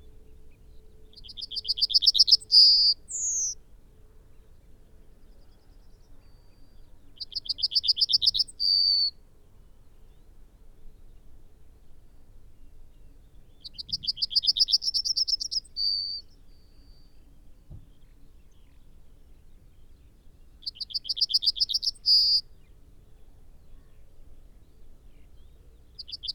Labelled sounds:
Yellowhammer (Emberiza citrinella)
- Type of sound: song